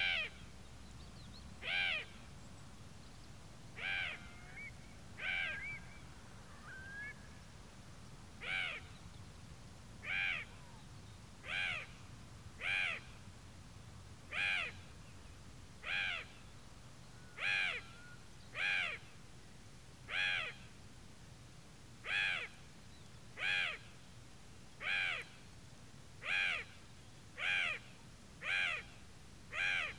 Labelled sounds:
Northern Raven (Corvus corax)
- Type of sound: call